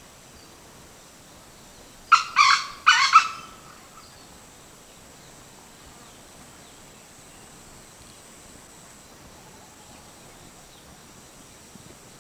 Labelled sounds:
Grey Junglefowl (Gallus sonneratii)
- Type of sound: song